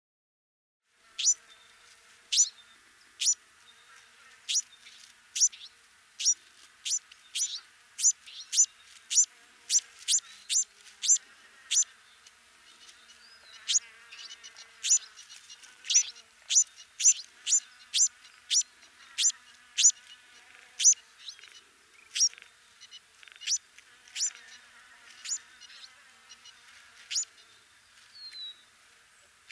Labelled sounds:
Bewick's Wren (Thryomanes bewickii)
- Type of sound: call, song
- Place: Hollenbeck Canyon Trail, Jamul, San Diego County, California, United States
- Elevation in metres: 240
- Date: 2011-06-09 10:52